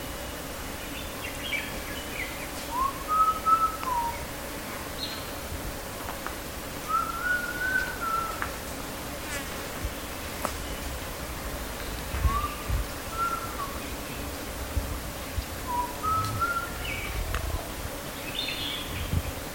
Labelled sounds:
Malabar Whistling Thrush (Myophonus horsfieldii)
- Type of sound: song
- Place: Bhimashankar, Pune, Maharashtra, India
- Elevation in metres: 950
- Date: 2011-04-02 17:06